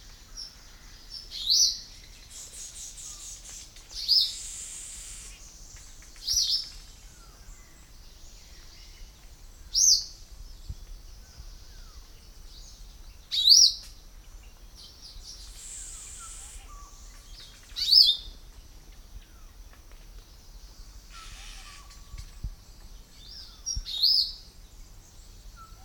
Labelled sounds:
Principe Seedeater (Crithagra rufobrunnea)
- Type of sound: call